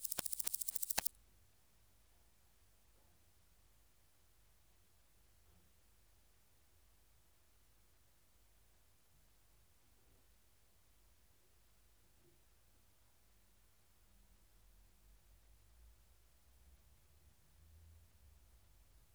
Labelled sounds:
Woodland Grasshopper (Omocestus rufipes)
- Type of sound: calling song